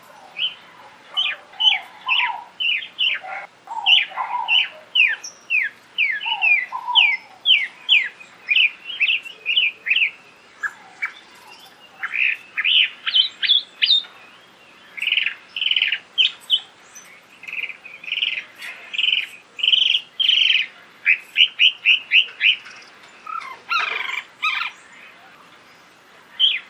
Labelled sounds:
Chalk-browed Mockingbird (Mimus saturninus)
- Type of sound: song
- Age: adult
- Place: Reserva do Setor Sítio de Recreio Caraíbas-Goiânia, Goiás, Brazil
- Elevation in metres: 750
- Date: 2021-04-20 11:30